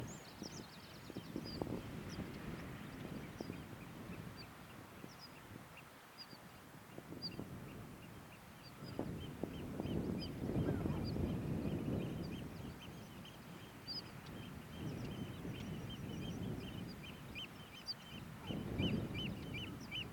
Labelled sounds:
Northern Wheatear (Oenanthe oenanthe)
- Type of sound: alarm call
- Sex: female, male
- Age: adult
- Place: Arrondissement de Brest (near Ushant), Finistere, Brittany, France
- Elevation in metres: 10
- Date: 2023-05-19 07:48